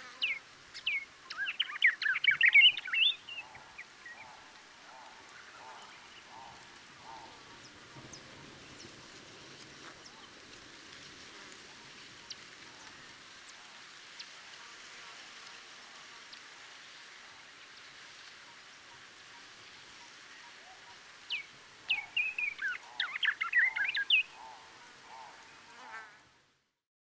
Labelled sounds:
Moustached Grass Warbler (Melocichla mentalis)
- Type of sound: song